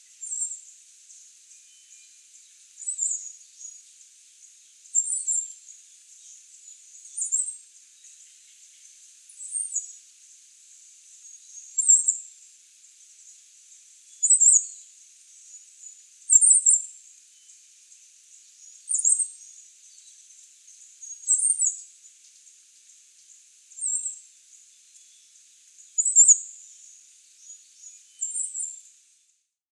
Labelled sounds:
Wrenthrush (Zeledonia coronata)
- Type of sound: song